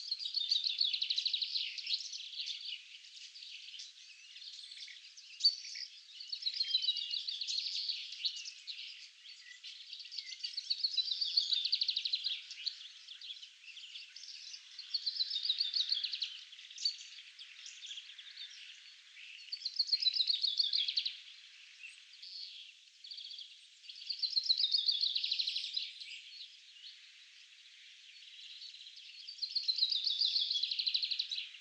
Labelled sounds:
Common Chaffinch (Fringilla coelebs)
- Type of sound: song
- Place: Gedser, Danmarksgade, Denmark
- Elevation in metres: 8
- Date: 2009-03-07 11:51